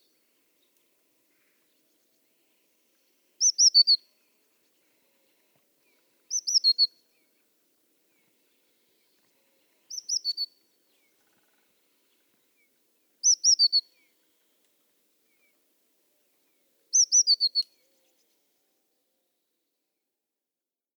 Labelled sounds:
Eurasian Blue Tit (Cyanistes caeruleus)
- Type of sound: song